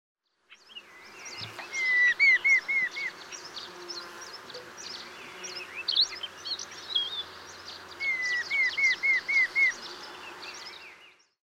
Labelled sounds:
Plain Laughingthrush (Pterorhinus davidi)
- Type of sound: song
- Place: Beishan National Forest Park, Qinghai, China
- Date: 2019-07-06 08:00